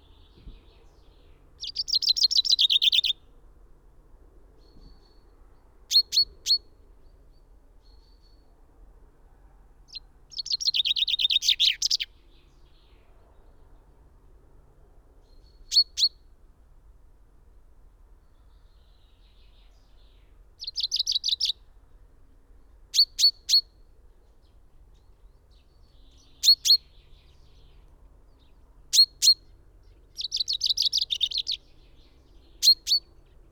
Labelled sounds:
Common Chaffinch (Fringilla coelebs)